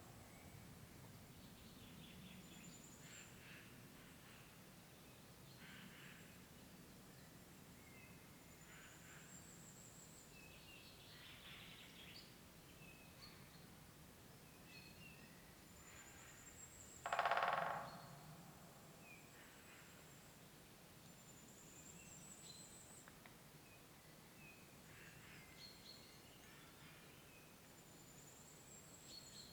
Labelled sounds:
Great Spotted Woodpecker (Dendrocopos major)
- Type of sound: drumming